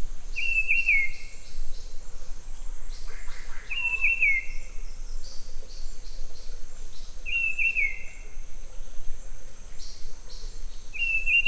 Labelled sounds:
White-breasted Wood Wren (Henicorhina leucosticta)
- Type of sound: song